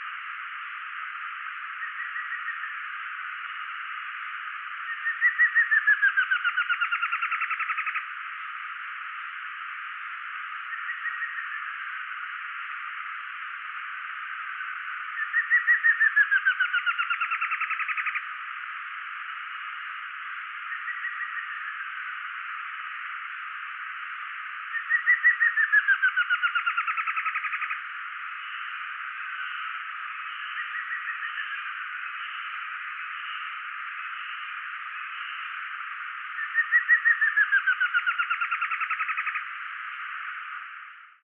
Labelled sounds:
Plain Antvireo (Dysithamnus mentalis)
- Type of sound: song